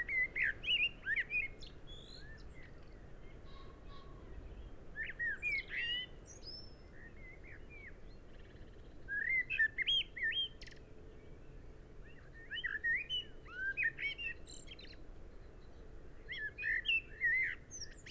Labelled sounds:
Common Blackbird (Turdus merula)
- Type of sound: song